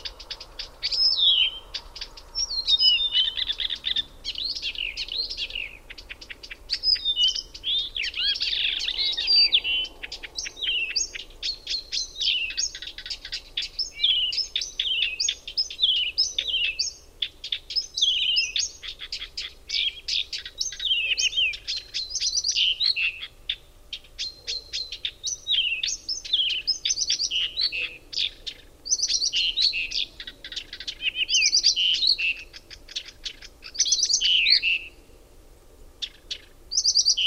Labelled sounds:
Blyth's Reed Warbler (Acrocephalus dumetorum)